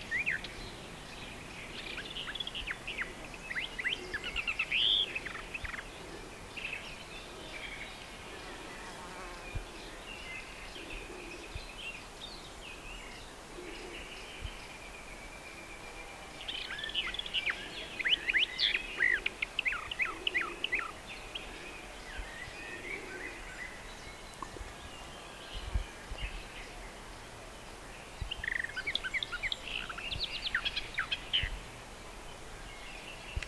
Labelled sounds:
Eastern Orphean Warbler (Curruca crassirostris)
- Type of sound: Sub-song